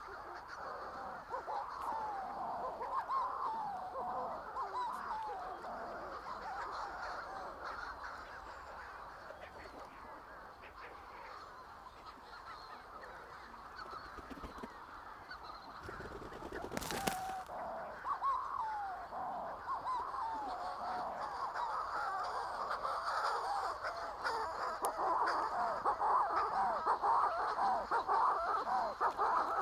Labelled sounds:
Manx Shearwater (Puffinus puffinus)
- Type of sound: call